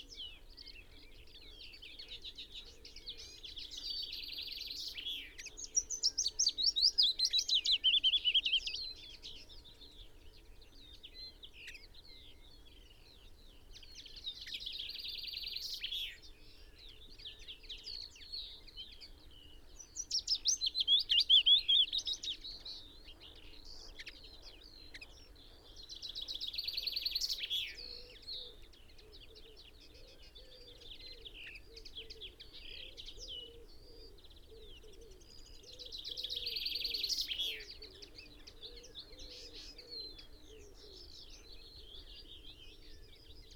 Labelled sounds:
Willow Warbler (Phylloscopus trochilus)
- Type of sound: song